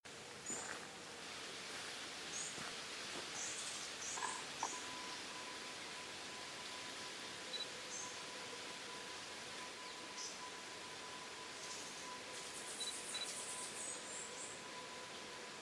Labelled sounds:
Flame-crested Tanager (Loriotus cristatus)
- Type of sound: alarm call, song
- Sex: female
- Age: adult
- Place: Sinop, Mato Grosso, Estrada Clotilde, Brazil
- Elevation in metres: 380
- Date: 2023-02-18 10:55
- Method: in the hand